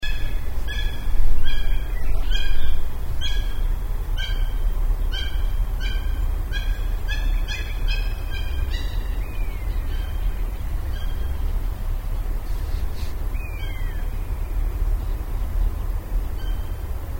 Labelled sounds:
Hamerkop (Scopus umbretta)
- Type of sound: Call
- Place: Ithala Game Reserve, South Africa
- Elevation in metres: 1046
- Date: 2009-05-13 07:15